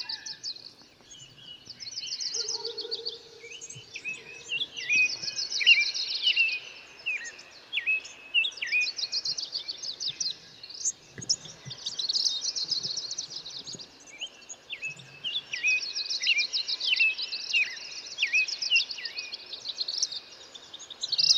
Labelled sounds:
Vermilion Flycatcher (Pyrocephalus obscurus)
- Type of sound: dawn song